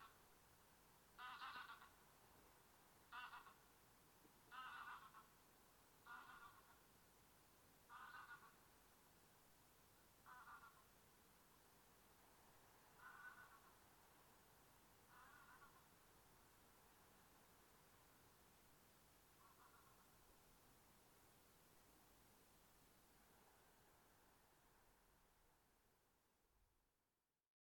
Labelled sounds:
Greylag Goose (Anser anser)
- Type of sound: nocturnal flight call